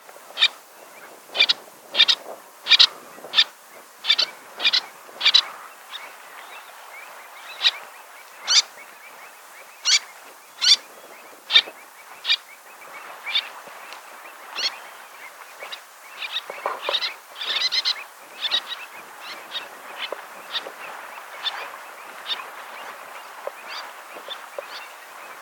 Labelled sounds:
Little Tern (Sternula albifrons)
- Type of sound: call
- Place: Hyères, Var, Provence-Alpes-Côte d'Azur, France
- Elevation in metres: 0
- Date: 2017-04-27 18:30